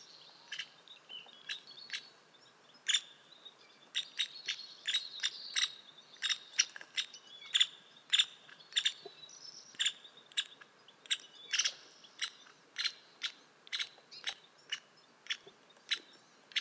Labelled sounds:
Nuttall's Woodpecker (Dryobates nuttallii)
- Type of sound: call